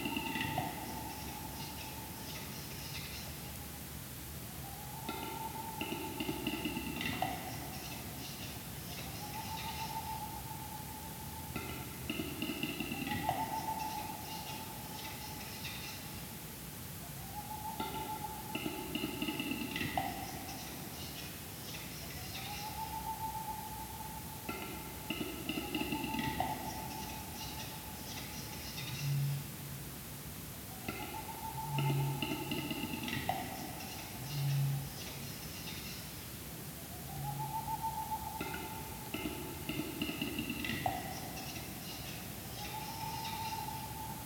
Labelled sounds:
Western Capercaillie (Tetrao urogallus)
- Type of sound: song